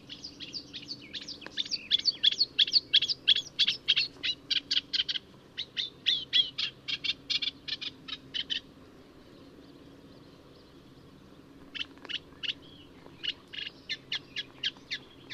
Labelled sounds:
Eurasian Reed Warbler (Acrocephalus scirpaceus)
- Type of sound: song